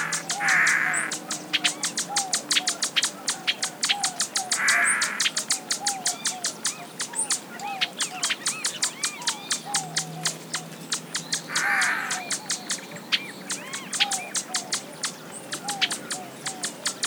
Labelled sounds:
Barred Antshrike (Thamnophilus doliatus)
- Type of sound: song